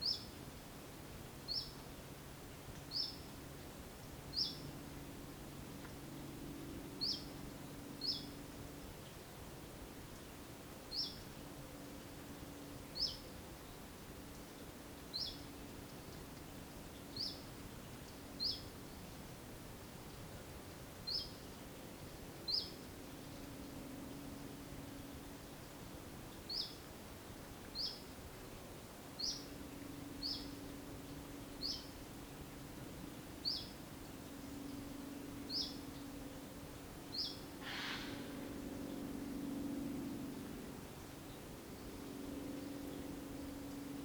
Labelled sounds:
Common Chiffchaff (Phylloscopus collybita)
- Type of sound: call